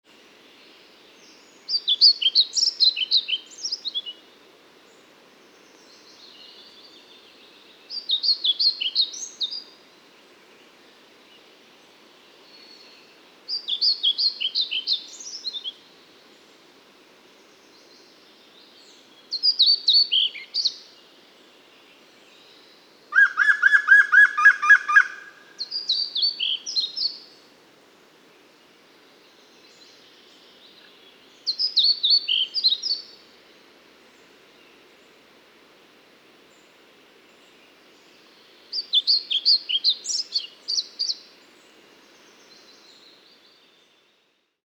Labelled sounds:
European Pied Flycatcher (Ficedula hypoleuca)
- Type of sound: song
- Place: Hulta hage, Tiveden Västergötland, Sweden
- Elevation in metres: 160
- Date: 2013-05-26 08:30